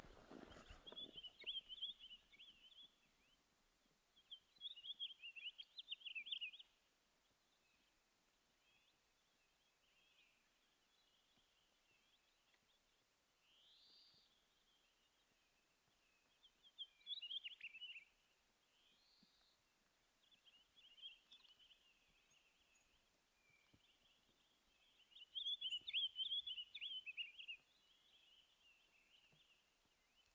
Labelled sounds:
Pine Grosbeak (Pinicola enucleator)
- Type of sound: song
- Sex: male
- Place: Vaggetem, Sør-Varanger, Finnmark, Norway
- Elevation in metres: 50
- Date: 2017-03-18 08:30